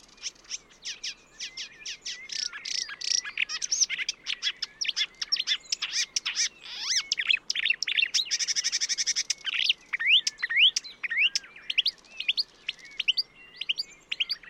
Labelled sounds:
Marsh Warbler (Acrocephalus palustris)
- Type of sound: song